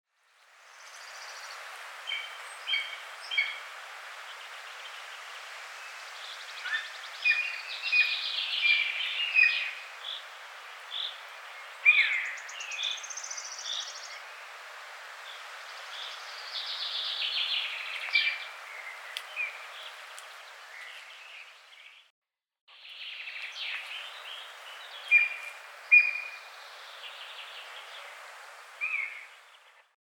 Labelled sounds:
Lesser Spotted Eagle (Clanga pomarina)
- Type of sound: call
- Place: Białuty, Działdowo County, Warmian-Masurian Voivodeship, Poland
- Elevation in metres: 180
- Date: 2015-05-26 13:00